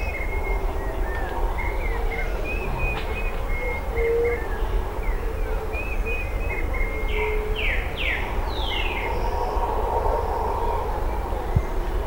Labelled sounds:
Streaked Saltator (Saltator striatipectus)
- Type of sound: song